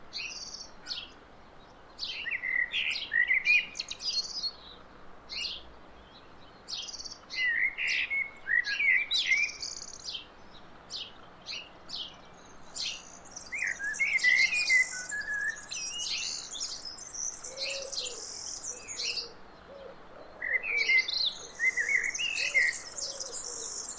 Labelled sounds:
Common Blackbird (Turdus merula)
- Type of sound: song
- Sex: male
- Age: adult
- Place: Poitiers, Vienne, Nouvelle-Aquitaine, France
- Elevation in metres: 110
- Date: 2020-04-03 07:30